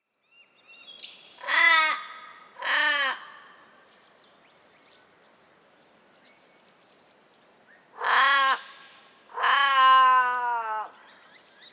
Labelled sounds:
Australian Raven (Corvus coronoides)
- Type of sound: call
- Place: Flinders Ranges, South Australia, Australia
- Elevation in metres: 280
- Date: 2016-09-03 08:00